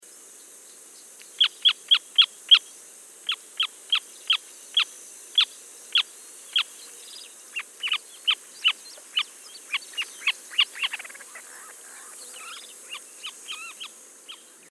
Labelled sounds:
Semipalmated Plover (Charadrius semipalmatus)
- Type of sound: call
- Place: Lambert, Tallahatchie County, Mississippi, United States
- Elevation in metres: 40
- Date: 2016-08-14 12:30
- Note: actively foraging on mud flats. seems to be an aggressive/territorial call given when other SEPLs approach too closely